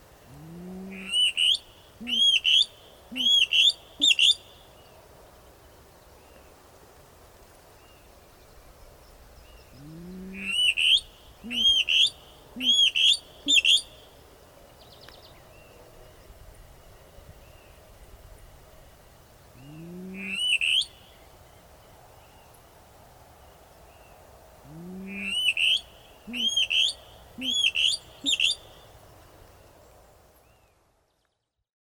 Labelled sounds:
Plumbeous Rail (Pardirallus sanguinolentus)
- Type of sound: song